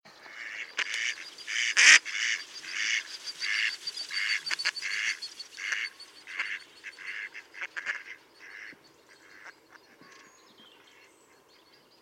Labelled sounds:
Mallard (Anas platyrhynchos)
- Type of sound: flight call, wingbeats
- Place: Diest, Vlaams-Brabant, Vlaanderen, Belgium
- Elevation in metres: 20
- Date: 2021-03-23 20:25